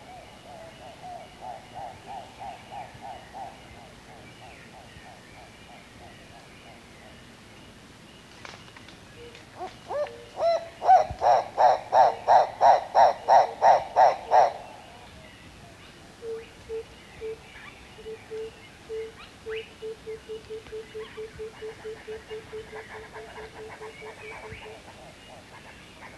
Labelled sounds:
Livingstone's Turaco (Tauraco livingstonii)